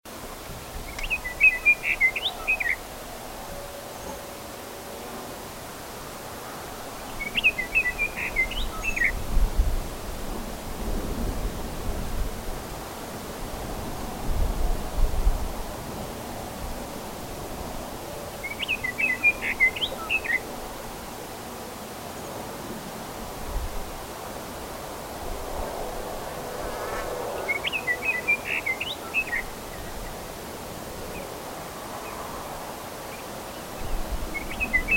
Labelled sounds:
Scott's Oriole (Icterus parisorum)
- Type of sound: song
- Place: Mt. Ord, Maricopa County, Arizona, United States
- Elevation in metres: 1400
- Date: 2014-06-02 17:19